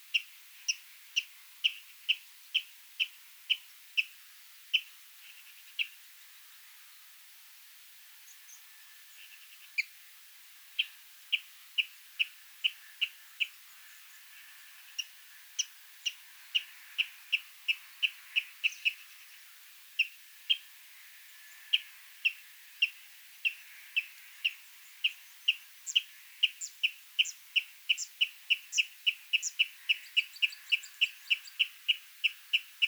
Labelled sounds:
Water Rail (Rallus aquaticus)
- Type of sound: song